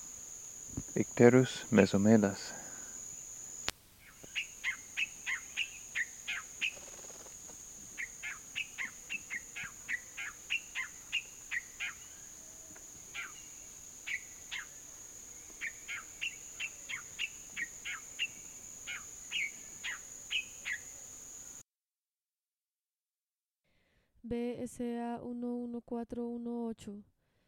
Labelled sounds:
Yellow-tailed Oriole (Icterus mesomelas)
- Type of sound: song